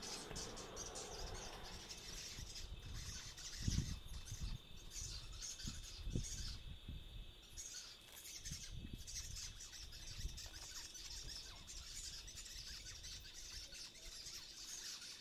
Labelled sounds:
Bornean Swiftlet (Collocalia dodgei)
- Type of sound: call, flight call
- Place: Mt kinabalu sabah, Malaysia
- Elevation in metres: 1563
- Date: 2018-04-01 19:30